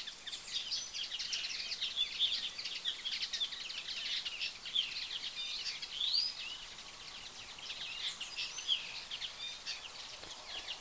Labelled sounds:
Common Linnet (Linaria cannabina)